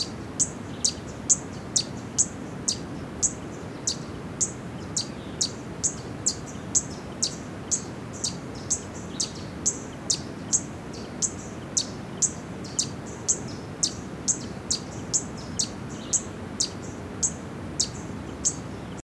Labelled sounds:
White-vented Violetear (Colibri serrirostris)
- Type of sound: song